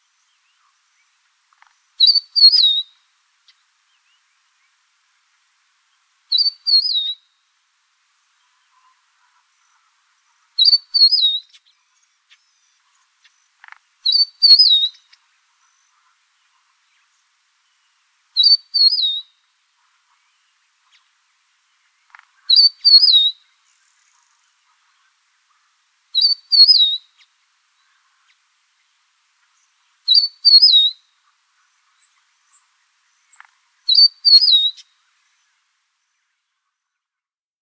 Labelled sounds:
Rufous-naped Lark (Mirafra africana)
- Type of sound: song